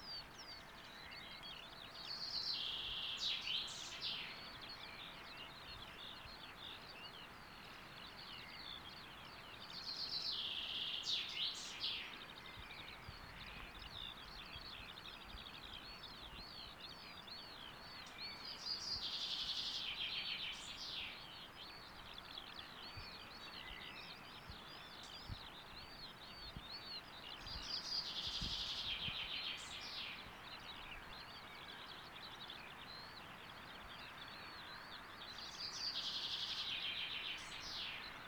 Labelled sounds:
Common Chaffinch (Fringilla coelebs)
- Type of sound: song